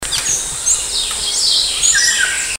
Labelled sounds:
Mangrove Hummingbird (Amazilia boucardi)
- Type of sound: song
- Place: Rincon, Puntarenas, Costa Rica
- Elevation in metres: 0
- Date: 2012-07-03
- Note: a bird perched next to a flowering vine on a forested hill side next to the mangrove swamp